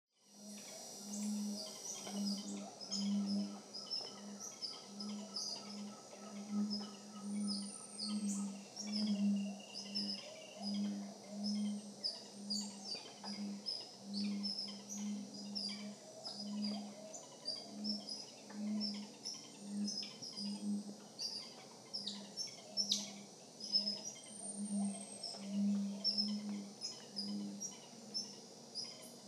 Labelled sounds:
Red-ruffed Fruitcrow (Pyroderus scutatus)
- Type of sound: song
- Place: Paraibuna, Paraibuna, São Paulo, Brazil
- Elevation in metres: 800
- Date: 2014-12-07 08:30